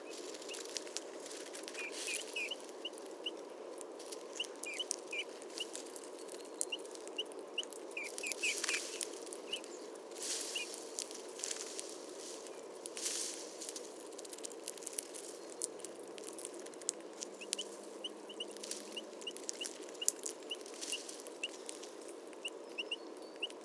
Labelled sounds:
Eurasian Bullfinch (Pyrrhula pyrrhula)
- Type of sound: call
- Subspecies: pyrrhula
- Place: Leipzig, Germany
- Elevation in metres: 5
- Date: 2010-12-30 09:10
- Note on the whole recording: 3 males, conflict about food